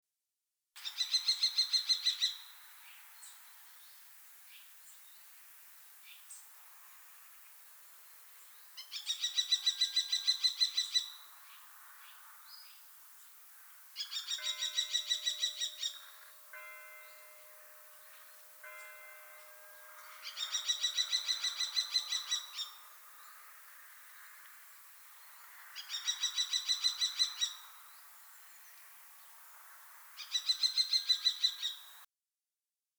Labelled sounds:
Common Kestrel (Falco tinnunculus)
- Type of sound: call, flight call
- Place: Egelsee near Hofstetten, Landsberg, Oberbayern, Bayern, Germany
- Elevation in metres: 650
- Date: 2018-08-19 07:44
- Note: two Kestrels call together, very animated. Same birds as in XC431370